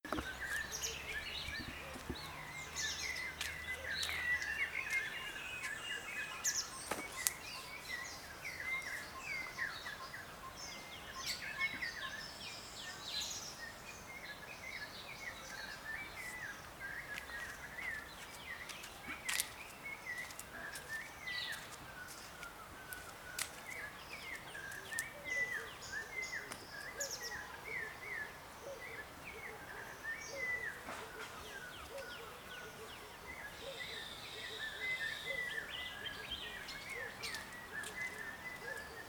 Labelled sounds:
Snowy-crowned Robin-Chat (Cossypha niveicapilla)
- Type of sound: song
- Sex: male
- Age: adult
- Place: Yaounde, Bastos, near to WWF headquarters, Cameroon
- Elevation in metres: 800
- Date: 2019-02-28 07:00
- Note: Same male as XC530136, final cut